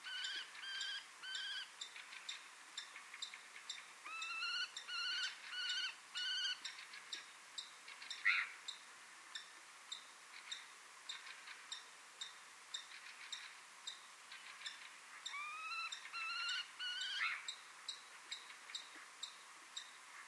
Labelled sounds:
Common Kestrel (Falco tinnunculus)
- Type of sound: call